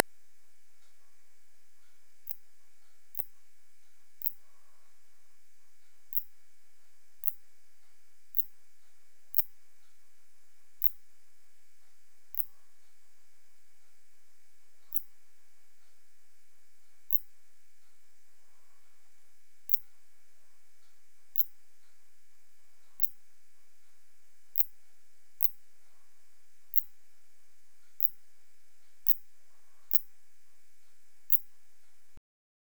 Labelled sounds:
Mediterranean Katydid (Phaneroptera nana)
- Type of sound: ? calling song
- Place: Baden-Württemberg, Heidelberg, 28 vii 2018, coll. Martina Heller, location:, Germany
- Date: 2018-08-01 04:51